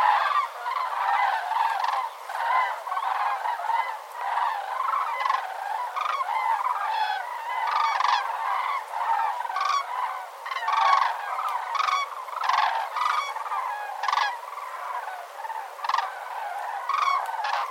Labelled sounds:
Common Crane (Grus grus)
- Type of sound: flight call